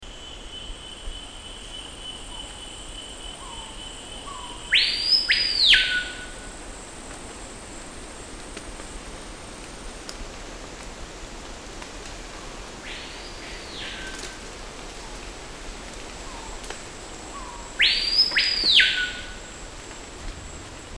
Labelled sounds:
Screaming Piha (Lipaugus vociferans)
- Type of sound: song
- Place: Sucumbios: Palma Roja, Reserva de Producción de Fauna Cuyabeno, 250 m, Ecuador
- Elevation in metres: 240
- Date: 2022-08-17 11:24